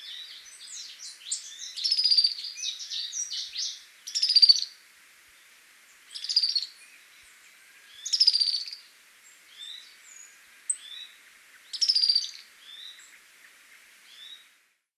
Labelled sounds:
Marcapata Spinetail (Cranioleuca marcapatae)
- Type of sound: song